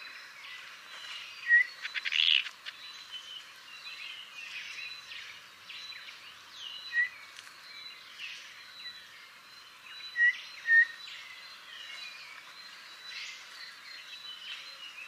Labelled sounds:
Cape Batis (Batis capensis)
- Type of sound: call